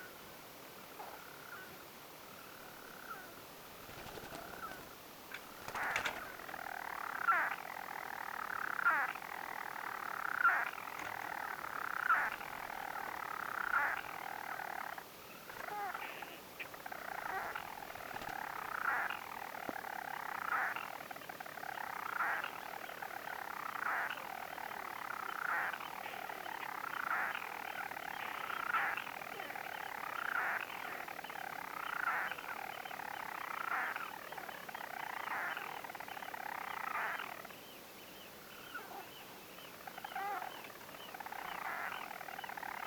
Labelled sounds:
European Storm Petrel (Hydrobates pelagicus)
- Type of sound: call